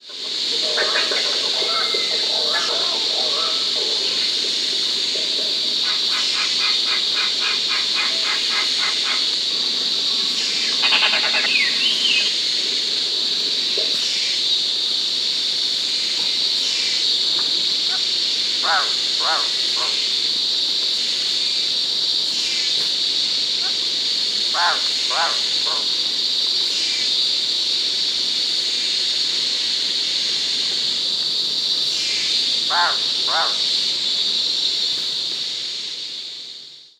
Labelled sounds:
Red-bearded Bee-eater (Nyctyornis amictus)
- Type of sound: call
- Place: Borneo Rainforest Lodge, Danum Valley, Sabah, Borneo, Malaysia
- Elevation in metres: 150
- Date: 2013-12-25 16:24